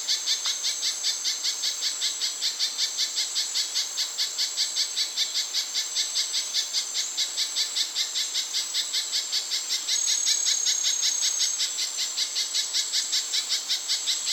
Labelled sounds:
Little Spiderhunter (Arachnothera longirostra)
- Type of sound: song